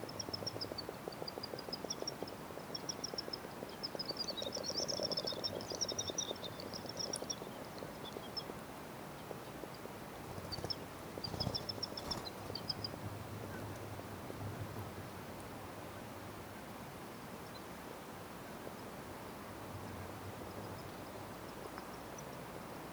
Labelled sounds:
Great Snipe (Gallinago media)
- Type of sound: song